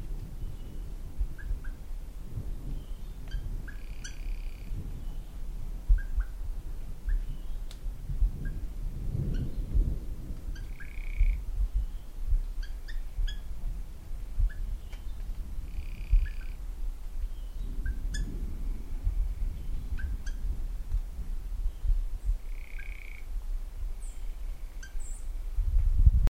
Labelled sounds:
Chestnut-bellied Thrush (Turdus fulviventris)
- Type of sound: call